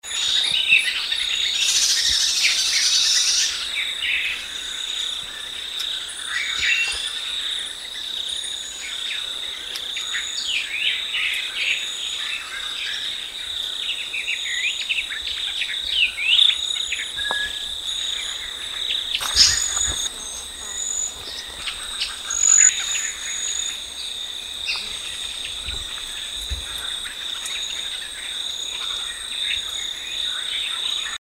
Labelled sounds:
Crested Malimbe (Malimbus malimbicus)
- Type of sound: call, song
- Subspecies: malimbicus
- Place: Korup National Park, Cameroon
- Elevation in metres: 100
- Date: 2012-03-30
- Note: two birds moving through the canopy, typical Crested song without the sizzle of Blue-billed or Rachels